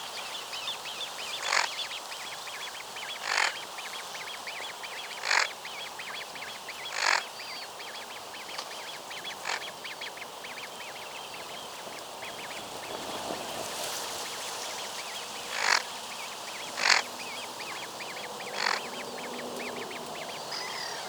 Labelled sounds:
Eurasian Wigeon (Mareca penelope)
- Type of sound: call